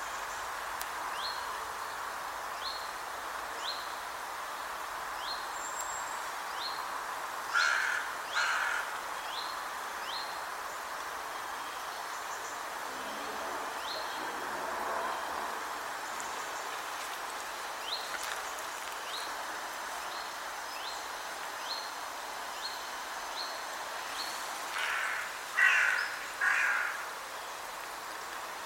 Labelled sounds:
Carrion Crow (Corvus corone)
- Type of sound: call